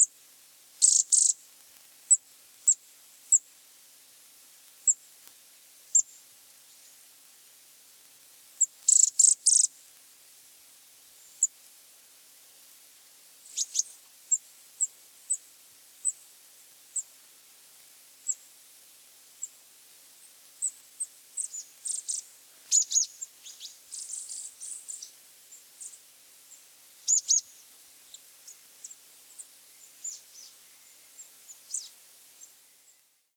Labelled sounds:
Grey Crested Tit (Lophophanes dichrous)
- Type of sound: call